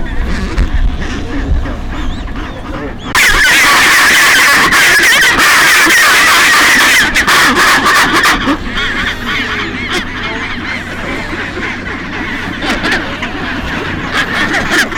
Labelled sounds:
Chinstrap Penguin (Pygoscelis antarcticus)